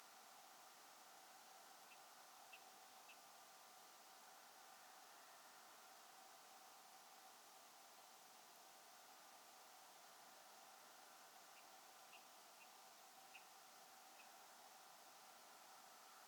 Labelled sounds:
Water Rail (Rallus aquaticus)
- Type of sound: nocturnal flight call
- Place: Panazol, Haute-Vienne, Nouvelle-Aquitaine, France
- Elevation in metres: 300
- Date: 2021-03-05 01:03